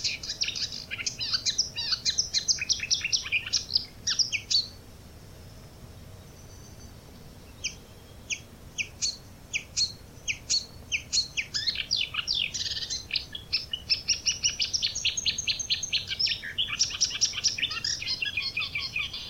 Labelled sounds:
Marsh Warbler (Acrocephalus palustris)
- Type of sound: song